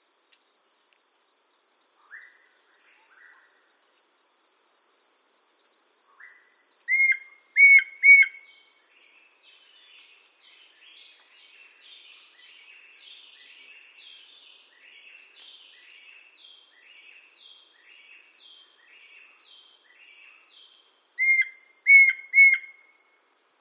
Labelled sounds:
White-bellied Antpitta (Grallaria hypoleuca)
- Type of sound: song